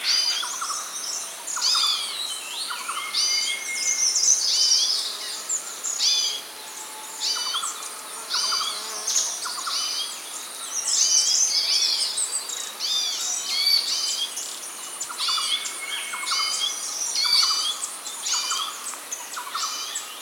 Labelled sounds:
Vietnamese Greenfinch (Chloris monguilloti)
- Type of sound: call
- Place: Phường 4 (near Thành phố Đà Lạt), Thành phố Đà Lạt, Lâm Đồng, Vietnam
- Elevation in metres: 1400
- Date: 2018-03-31 06:50